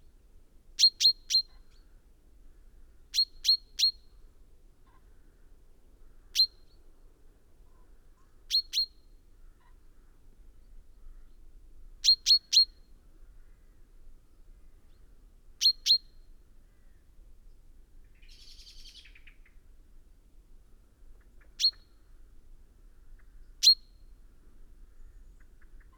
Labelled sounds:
Common Chaffinch (Fringilla coelebs)
- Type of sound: call